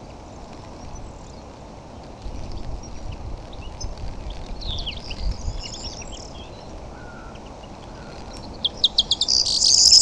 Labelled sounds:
Corn Bunting (Emberiza calandra)
- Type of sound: song